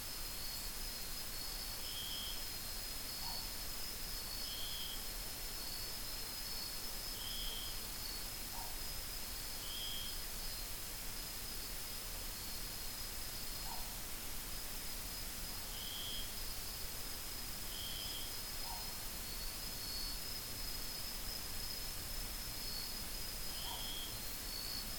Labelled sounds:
Luzon Hawk-Owl (Ninox philippensis)
- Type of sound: call